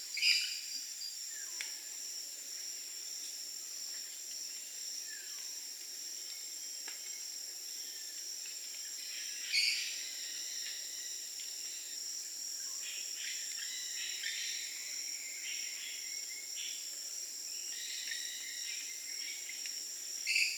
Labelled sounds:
Black-capped Parakeet (Pyrrhura rupicola)
- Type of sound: flight call